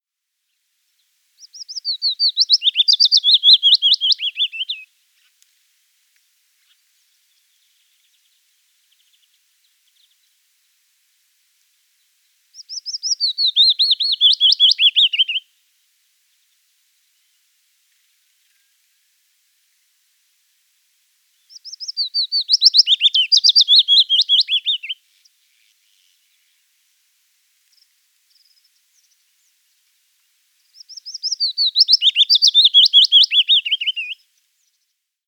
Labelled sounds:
Willow Warbler (Phylloscopus trochilus)
- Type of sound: song
- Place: Træna, Nordland, Norway
- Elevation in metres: 0
- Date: 2015-05-25 05:00